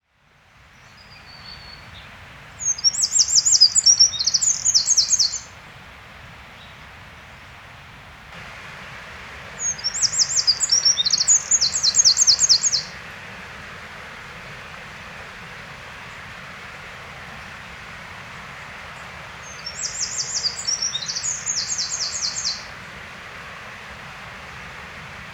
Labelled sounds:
Eurasian Wren (Troglodytes troglodytes)
- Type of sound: song
- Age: adult
- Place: Valle del Jerte (near Navaconcejo), Cáceres, Extremadura, Spain
- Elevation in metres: 440
- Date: 2024-03-28 08:00
- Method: in the hand
- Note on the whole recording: Grabado junto al río Jerte. Arboleda de ribera. Día de lluvia. Grabadora Olympus Ls-P4 en mano sin micrófono externo ni parábola